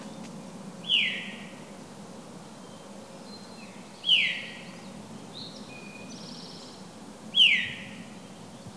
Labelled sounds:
Veery (Catharus fuscescens)
- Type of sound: call
- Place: Lebanon State Forest, Burlington County, New Jersey, United States
- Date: 1996-06-14